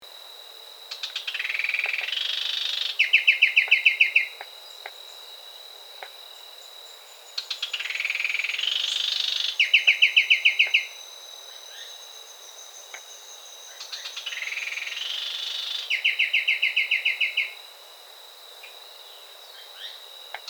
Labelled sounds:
Trilling Gnatwren (Ramphocaenus melanurus)
- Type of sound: song
- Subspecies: griseodorsalis
- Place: Colombia El 18, Valle del Cauca, Colombia
- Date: 2008-07-17 09:00